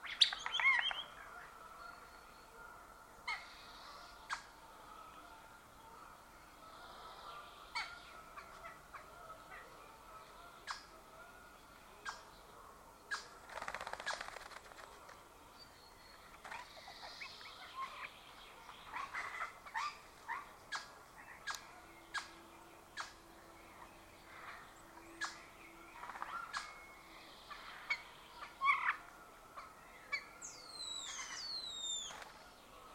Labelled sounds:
Common Starling (Sturnus vulgaris)
- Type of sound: song